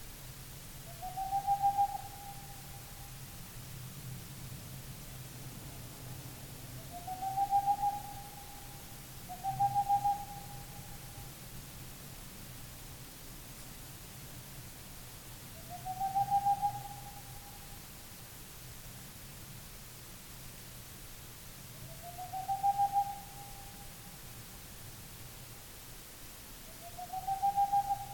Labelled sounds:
Boreal Owl (Aegolius funereus)
- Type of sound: song